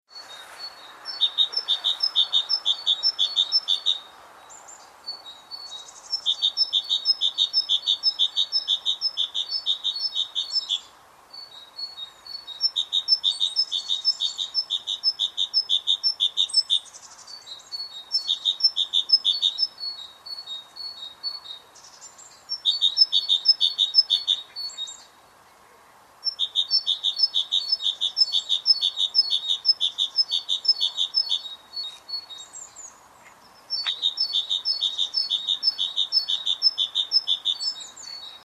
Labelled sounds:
Great Tit (Parus major)
- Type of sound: song
- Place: Handschuhsheimer Feld, (near Heidelberg), Baden-Württemberg, Germany
- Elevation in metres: 110
- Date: 2019-02-21 12:40